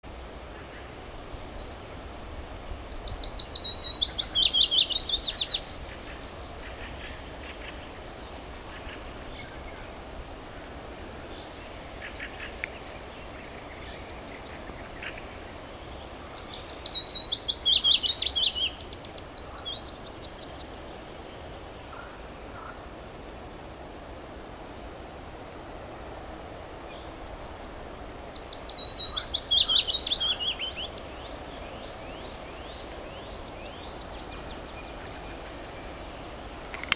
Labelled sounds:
Willow Warbler (Phylloscopus trochilus)
- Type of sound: song
- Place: Mariinsko-Posadskiy rayon, Chuvashia, Russian Federation
- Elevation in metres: 50
- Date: 2017-05-24 05:00